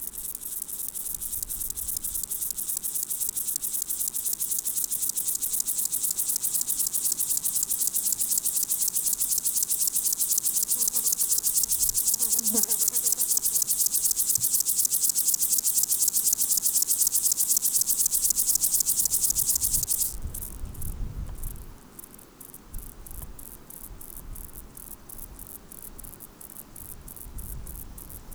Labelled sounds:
Chorthippus apricarius
- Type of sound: courtship song